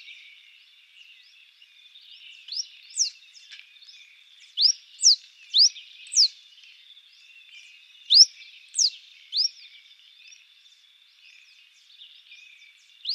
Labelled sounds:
Blue-and-yellow Tanager (Rauenia bonariensis)
- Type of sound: dawn song